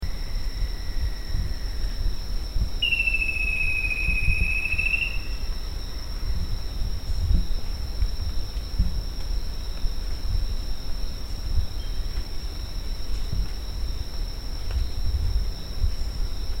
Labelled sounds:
Rufous-capped Antthrush (Formicarius colma)
- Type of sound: song
- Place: Estação Veracruz, Porto Seguro, BA, Brazil
- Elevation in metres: 70
- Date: 2011-11-02 06:30
- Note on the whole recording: FNJV 29746 - Casa da Floresta